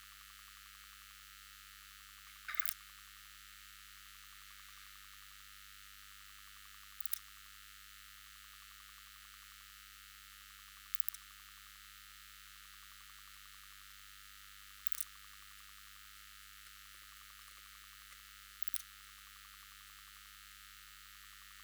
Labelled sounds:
Dodecanese Bright Bush-cricket (Poecilimon deplanatus)